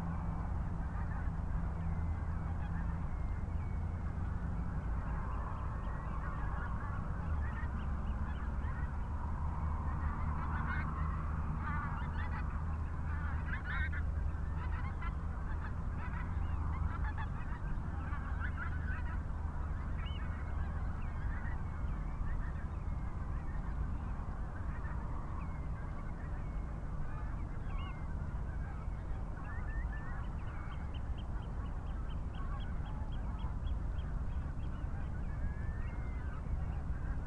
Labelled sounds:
Pink-footed Goose (Anser brachyrhynchus)